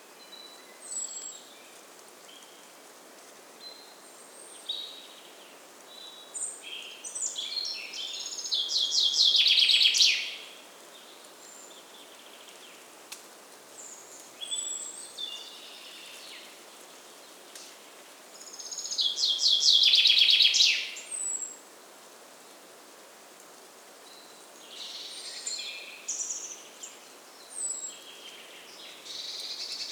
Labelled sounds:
Common Chaffinch (Fringilla coelebs)
- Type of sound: song